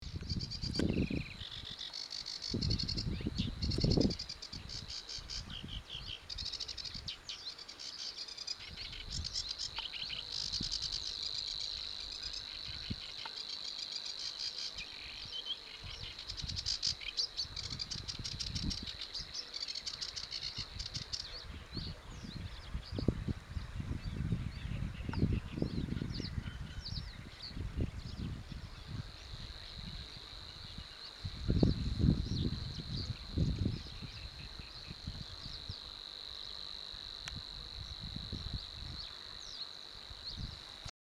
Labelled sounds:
Sedge Warbler (Acrocephalus schoenobaenus)
- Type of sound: song
- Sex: male
- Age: adult
- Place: Toky, Pidvolochys'kyi district, Ternopil's'ka oblast, Ukraine
- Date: 2020-06-07 20:12